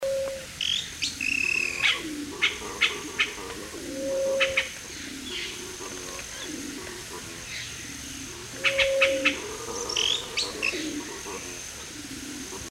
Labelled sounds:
Pale-eyed Pygmy Tyrant (Atalotriccus pilaris)
- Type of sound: song
- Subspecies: griseiceps
- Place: Finca La Pradera, Parroquia Remolinos, Municipio Puerto Lopez, Meta, Colombia
- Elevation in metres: 400
- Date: 2000-04-17